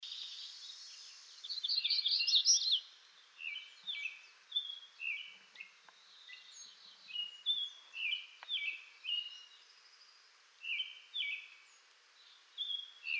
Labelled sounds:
Black-throated Grey Warbler (Setophaga nigrescens)
- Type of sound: song
- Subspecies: halseii
- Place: Rucker Canyon, Chiricahua Mountains, United States
- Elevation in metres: 1700
- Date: 2015-05-31 08:02
- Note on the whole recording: individual No 1 recorded today